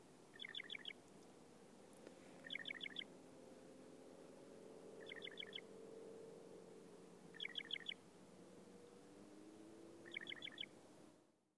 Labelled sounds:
Iberian Grey Shrike (Lanius meridionalis)
- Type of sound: song
- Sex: male
- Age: adult
- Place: La Montagnette (near Boulbon), Bouches-du-Rhone, Provence-Alpes-Côte d'Azur, France
- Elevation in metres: 140
- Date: 2023-04-07 08:30
- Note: Same bird as in XC795282